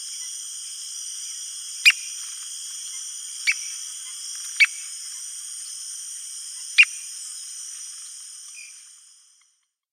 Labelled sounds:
Masked Water Tyrant (Fluvicola nengeta)
- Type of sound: call
- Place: Reserva Ecológica de Guapi Açu (REGUA), RJ, Brazil
- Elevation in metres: 30
- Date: 2015-09-08